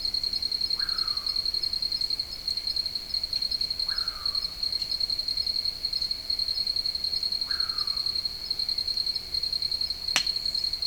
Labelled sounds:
Ocellated Poorwill (Nyctiphrynus ocellatus)
- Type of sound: song